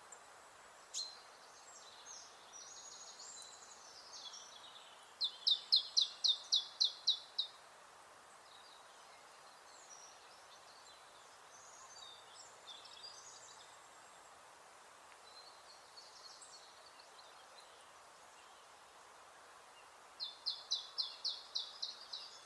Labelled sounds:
Iberian Chiffchaff (Phylloscopus ibericus)
- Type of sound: song